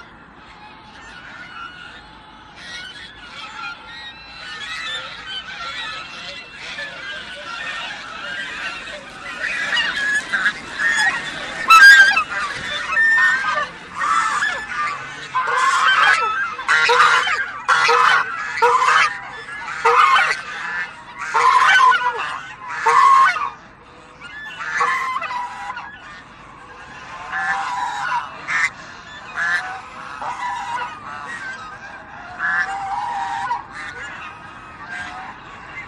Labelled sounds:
Swan Goose (Anser cygnoides)